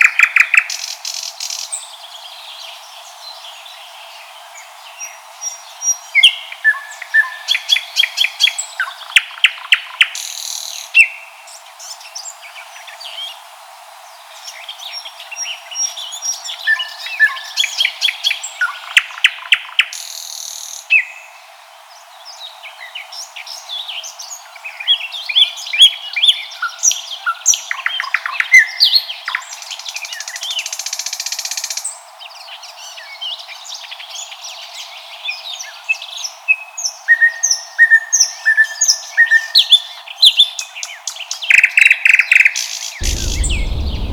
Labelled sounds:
Thrush Nightingale (Luscinia luscinia)
- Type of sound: song